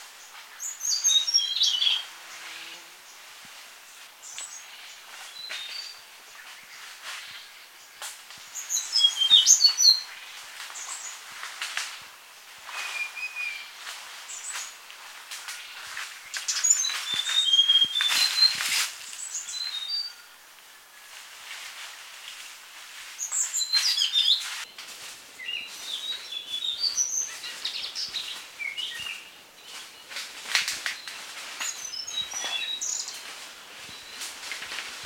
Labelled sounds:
Pale-chinned Blue Flycatcher (Cyornis poliogenys)
- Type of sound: song
- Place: Tea plantation, Golaghat, Assam, India
- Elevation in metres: 80
- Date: 2017-03-10 07:00